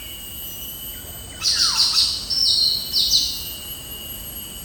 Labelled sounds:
Blue-rumped Parrot (Psittinus cyanurus)
- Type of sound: flight call
- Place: Singapore
- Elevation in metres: 50
- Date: 2021-04-26 09:00